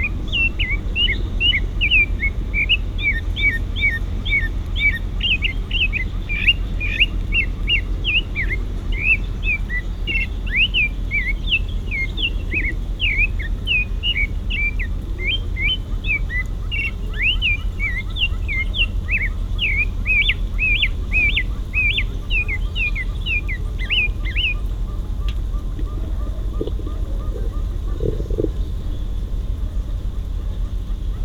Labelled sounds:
African Thrush (Turdus pelios)
- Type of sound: song